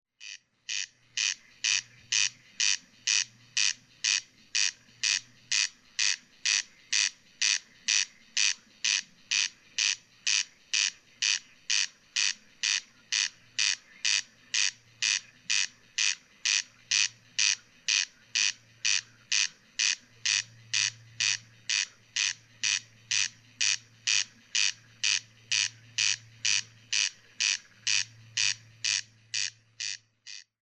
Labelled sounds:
Corn Crake (Crex crex)
- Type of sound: song
- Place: Szumin, Mazowieckie Voivodeship, Poland
- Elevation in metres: 90
- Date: 2016-06-12 23:00
- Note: habitat: wet meadow in river valley